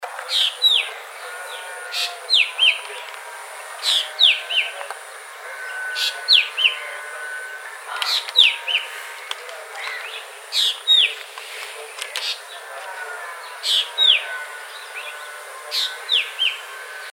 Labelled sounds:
Black Drongo (Dicrurus macrocercus)
- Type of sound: call
- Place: Calangute beach, North Goa, Goa, India
- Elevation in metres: 10
- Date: 2017-12-15 15:30